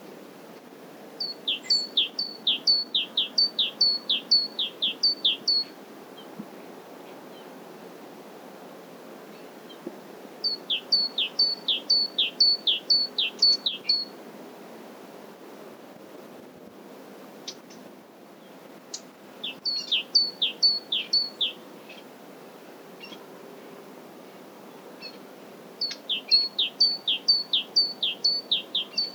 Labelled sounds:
Great Tit (Parus major)
- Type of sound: song
- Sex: male
- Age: adult
- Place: Segarra (near Sant Guim de Freixenet), Lérida, Cataluña, Spain
- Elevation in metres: 700
- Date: 2021-02-09 09:32
- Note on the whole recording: Singing on oaks (Quercus faginea)